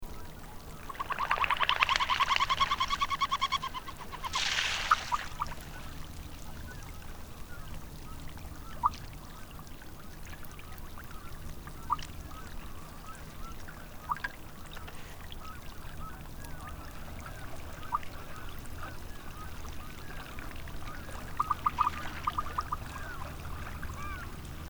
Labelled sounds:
Surf Scoter (Melanitta perspicillata)
- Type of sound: wing noise and display
- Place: Cattle Point, San Juan Island, San Juan Co., Washington, United States
- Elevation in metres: 0
- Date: 2011-04-22 12:30
- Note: wing noise from a male bird taking off and landing near another male, and display calls from both males. A more aggressive display at 21.5s. During the display the male bird would stretch his neck up and then bring it down rapidly, giving the single note call at the lowest point he brought his head down to